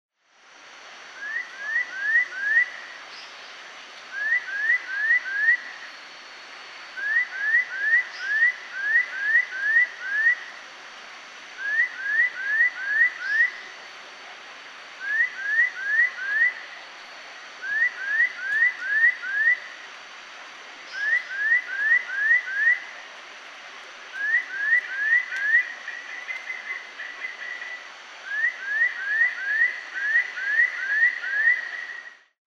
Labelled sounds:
Fraser's Rufous Thrush (Stizorhina fraseri)
- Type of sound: song
- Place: Mad Man's crossing, Jimbe drainage, North-western province, Zambia
- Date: 2019-09-22 11:30